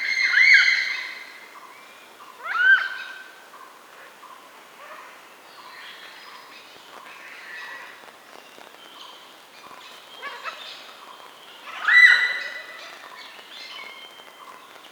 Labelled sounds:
Tickell's Brown Hornbill (Anorrhinus tickelli)
- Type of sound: call